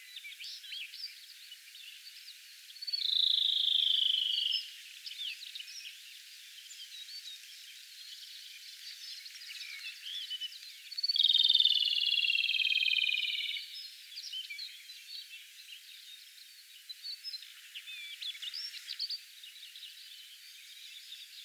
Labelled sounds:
Rufous-tailed Robin (Larvivora sibilans)
- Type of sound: song